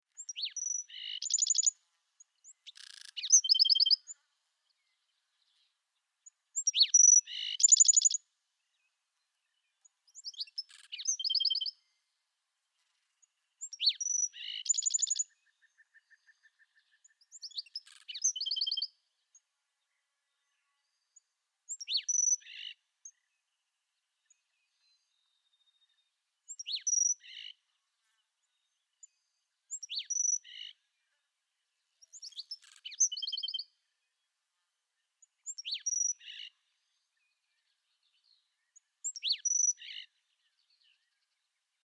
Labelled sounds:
Black-throated Sparrow (Amphispiza bilineata)
- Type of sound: song
- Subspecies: deserticola
- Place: San Bernardino National Wildlife Refuge, Cochise County, Arizona, United States
- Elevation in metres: 1100
- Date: 2022-07-28 11:57